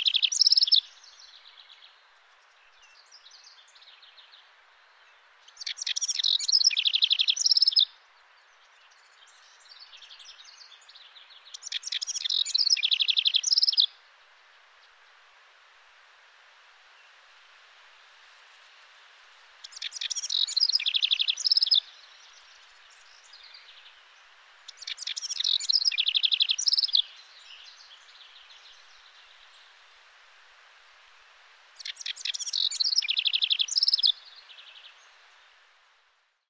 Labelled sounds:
House Wren (Troglodytes aedon)
- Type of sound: song